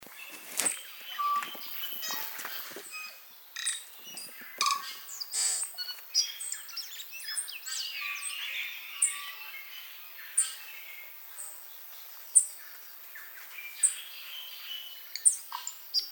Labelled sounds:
Tui (Prosthemadera novaeseelandiae)
- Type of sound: call, song
- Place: Tawharanui Regional Park, Auckland, Auckland, New Zealand
- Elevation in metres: 20
- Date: 2015-11-27 11:00
- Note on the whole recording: Natural song from a bird (with others vocalizing nearby) about 4-6m up in midstory of native forest on hilltop